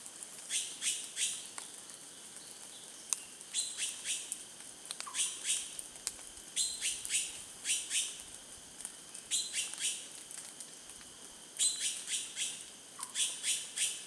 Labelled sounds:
Taiwan Blue Magpie (Urocissa caerulea)
- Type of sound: call
- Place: Zhuoxi Township, Hualien County, Taiwan
- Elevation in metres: 600
- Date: 2022-05-25 11:00